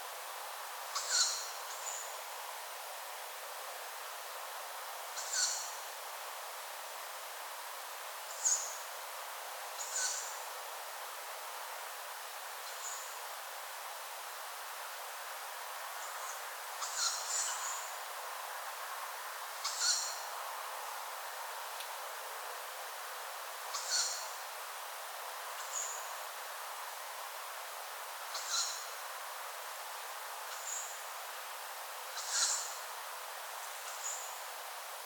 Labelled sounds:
Tawny Owl (Strix aluco)
- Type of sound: begging call